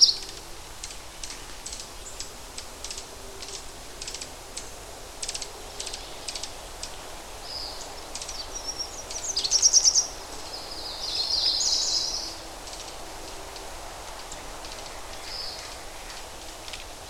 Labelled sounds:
Pink-headed Warbler (Cardellina versicolor)
- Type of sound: song